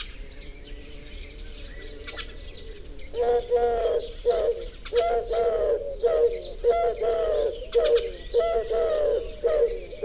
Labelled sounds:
Eurasian Tree Sparrow (Passer montanus)
- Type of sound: song